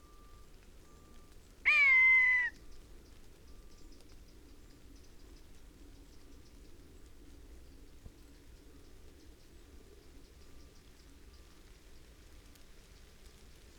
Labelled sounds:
Common Buzzard (Buteo buteo)
- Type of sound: call
- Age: juvenile
- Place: Ryedale District (near Weaverthorpe), North Yorkshire, England, United Kingdom
- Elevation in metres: 120
- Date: 2015-07-30 07:55
- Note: Juvenile buzzard call ... not filtered ... parabolic ... wind turbine noise and rain ... one call